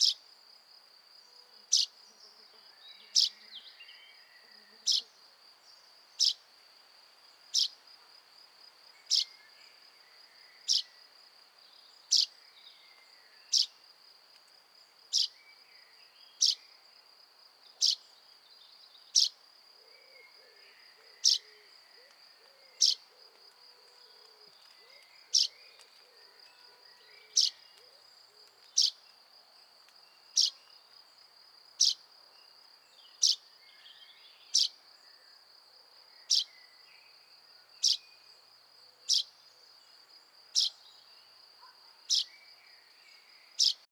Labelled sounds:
Common Chaffinch (Fringilla coelebs)
- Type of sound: begging call